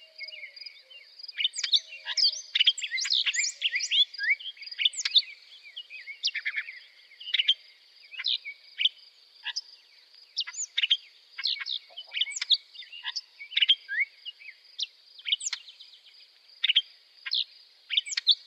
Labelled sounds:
Hooded Oriole (Icterus cucullatus)
- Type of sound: dawn song